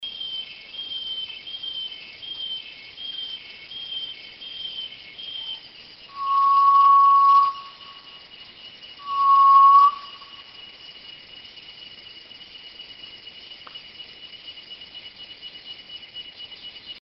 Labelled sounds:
White-throated Tinamou (Tinamus guttatus)
- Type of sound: song
- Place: Inambari (near Los Hormigas), Tambopata, Madre de Dios, Peru
- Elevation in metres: 260
- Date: 2019-09-17 10:00